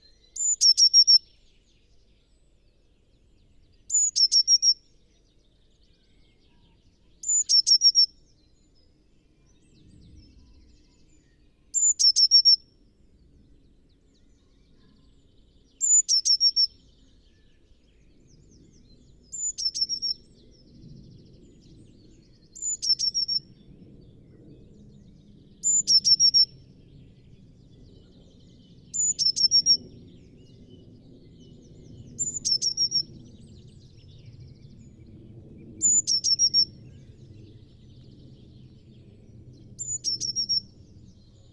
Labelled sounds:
Eurasian Blue Tit (Cyanistes caeruleus)
- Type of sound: call